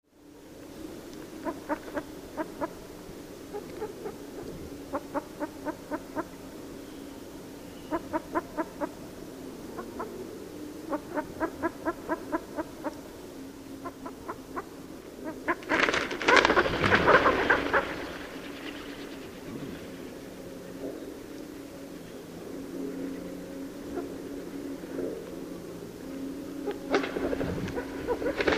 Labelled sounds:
Black Grouse (Lyrurus tetrix)
- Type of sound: alarm call, call
- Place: Ahvenvaara, Joensuu, North Karelia, Finland
- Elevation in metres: 180
- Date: 2010-04-14 20:00
- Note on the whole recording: small flock of female black grouse feeding in top of birch trees, giving nervous alarm calls then flying off. Three examples. Recording Equipment: Telinga Pro7 + Tascam HDP2